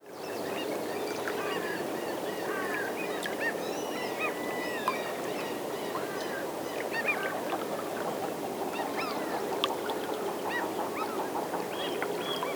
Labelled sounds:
Common Eider (Somateria mollissima)
- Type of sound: song
- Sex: female, male
- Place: Kallvik, Helsinki, Uusimaa, Finland
- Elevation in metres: 0
- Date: 2020-04-19 06:30
- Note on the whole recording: Eurasian Oystercatcher in the foreground